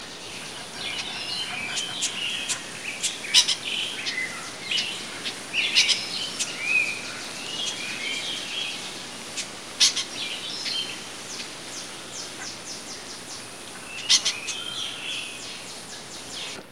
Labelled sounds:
Spotted Wren (Campylorhynchus gularis)
- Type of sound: call
- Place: El Naranjo area, San Luis Potosí, Mexico
- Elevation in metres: 200
- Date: 2000-06-06 11:00
- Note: ID certainty 100%. (Archiv. tape 104 side B track 19 seq. A)